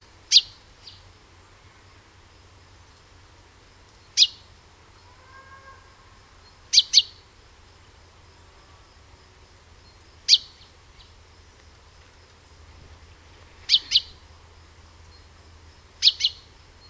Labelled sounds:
Common Chaffinch (Fringilla coelebs)
- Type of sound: call
- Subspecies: africana
- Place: Merja Zerga, Morocco
- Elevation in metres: 10
- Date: 2012-04-27 06:00